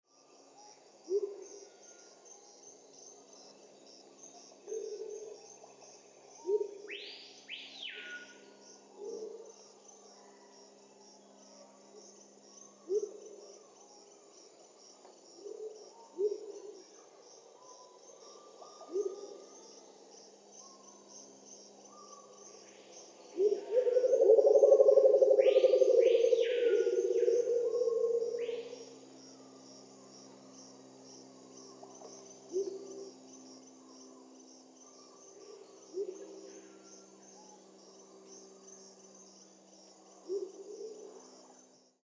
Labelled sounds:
Amazonian Motmot (Momotus momota)
- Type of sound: call, song
- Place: Tipishca Lodge, Madre de Dios, Peru
- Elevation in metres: 220
- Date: 2013-02-21 05:55